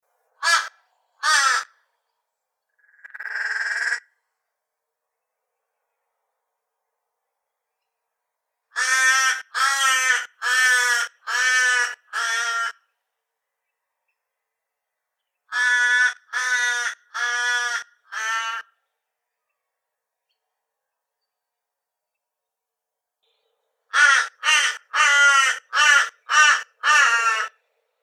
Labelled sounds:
Torresian Crow (Corvus orru)
- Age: adult
- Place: Brisbane City, Brisbane City, Queensland, Australia
- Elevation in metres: 10
- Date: 2019-03-14 08:00